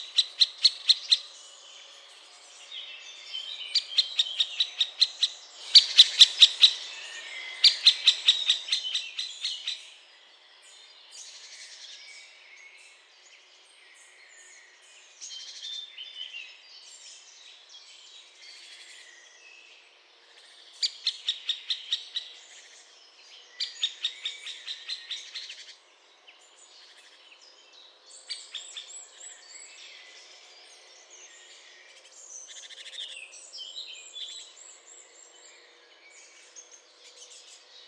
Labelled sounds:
Middle Spotted Woodpecker (Dendrocoptes medius)